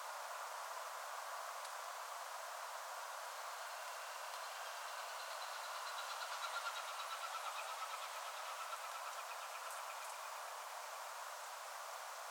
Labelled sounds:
Common Goldeneye (Bucephala clangula)
- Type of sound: wingbeats
- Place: tuin Guus, Laplacestraat Amsterdam, Netherlands
- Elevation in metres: 0
- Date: 2021-03-03 01:19
- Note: First ever passing over my house at night. I can't imagine what species this else could be ... Recorded with two Primo 172 mics in an urban garden in Amsterdam-Watergraafsmeer (east part of the city), surrounded by houses of 10 meters high. The garden itself is at 5 meter below sea level